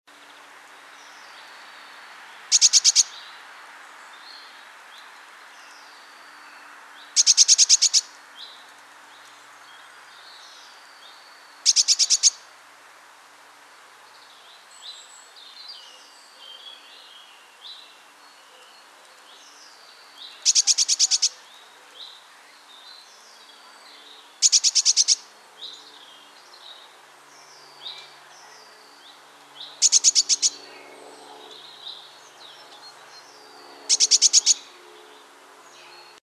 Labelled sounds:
Eurasian Blue Tit (Cyanistes caeruleus)
- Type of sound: alarm call
- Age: adult
- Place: D, NW, LEV, Opladen. Imbacher Weg, Garten und Gartenbrachen, Germany
- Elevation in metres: 80
- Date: 2020-03-14 11:41